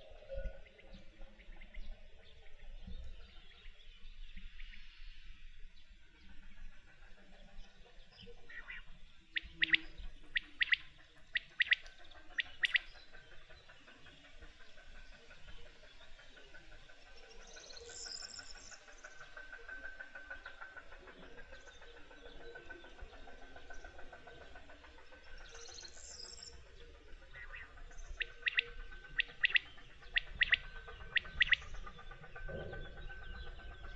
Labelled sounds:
Common Quail (Coturnix coturnix)
- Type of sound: Song